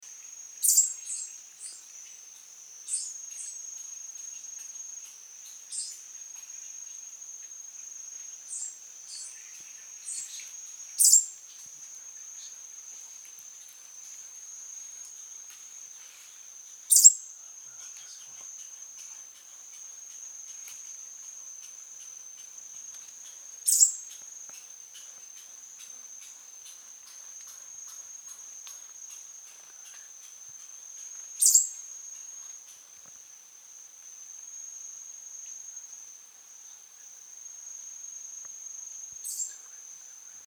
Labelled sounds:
Pirre Warbler (Basileuterus ignotus)
- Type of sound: call
- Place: Cerro Pirre (ridge), Panama
- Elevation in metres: 1100
- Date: 2016-12-14